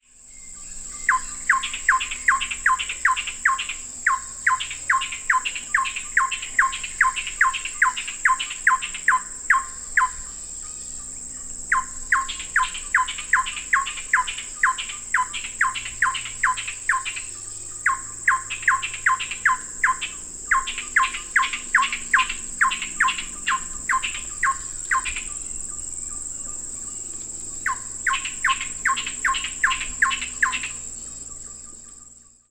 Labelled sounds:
Bold-striped Tit-Babbler (Mixornis bornensis)
- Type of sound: call, song
- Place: Dumpas estate, Sabah, Borneo, Malaysia
- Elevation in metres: 100